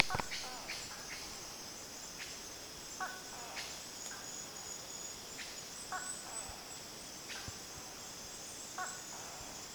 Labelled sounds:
Kai Cicadabird (Edolisoma dispar)
- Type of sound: call
- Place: Lakawahi area, southern peninsula, Romang Island, Indonesia
- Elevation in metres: 300
- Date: 2010-10-26 08:30
- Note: In mixed open secondary tropical forest and Eucalyptus woodland, to about 10-20 m tall Rapid contact notes, "chuk"